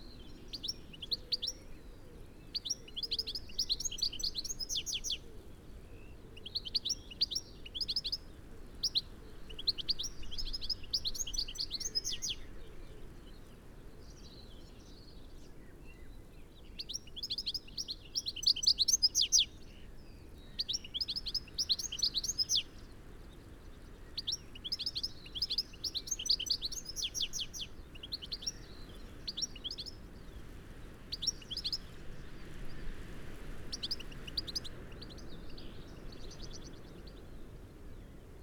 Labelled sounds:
European Goldfinch (Carduelis carduelis)